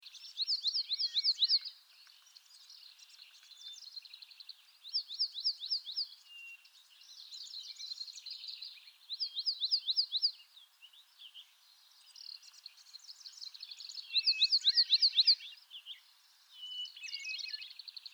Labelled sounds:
Dark-eyed Junco (Junco hyemalis)
- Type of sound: song
- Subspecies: dorsalis
- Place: Blue Lookout Road, White Mountains, Greenlee County, Arizona, United States
- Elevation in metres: 2800
- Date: 2020-05-28 05:59